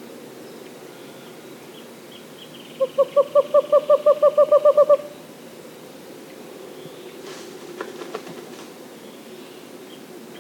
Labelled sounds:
Western Screech Owl (Megascops kennicottii)